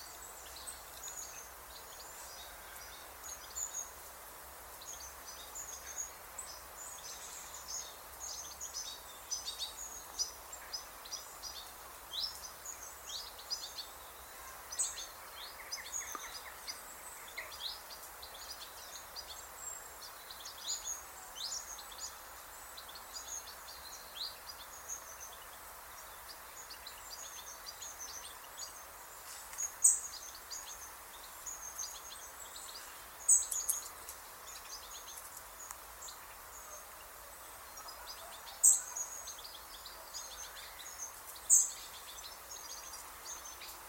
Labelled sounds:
European Goldfinch (Carduelis carduelis)
- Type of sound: call